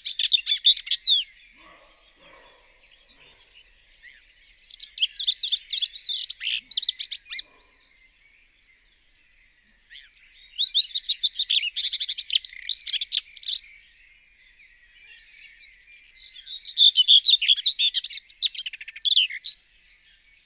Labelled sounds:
Common Whitethroat (Curruca communis)